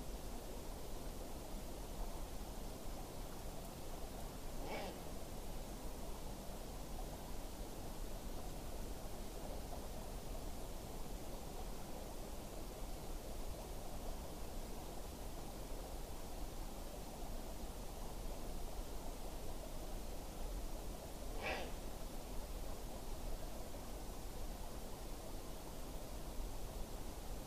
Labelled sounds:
Eurasian Eagle-Owl (Bubo bubo)